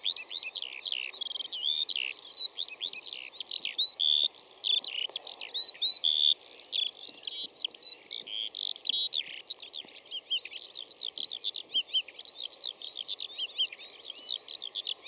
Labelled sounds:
Eurasian Skylark (Alauda arvensis)
- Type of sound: song
- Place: Moisson, Yvelines, Île-de-France, France
- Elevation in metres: 30
- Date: 2020-03-14 07:30